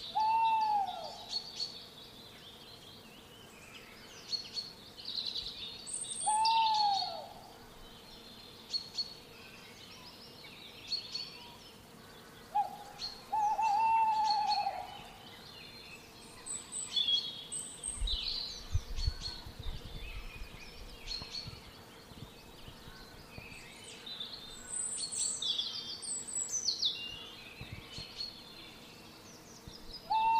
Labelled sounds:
Tawny Owl (Strix aluco)
- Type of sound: song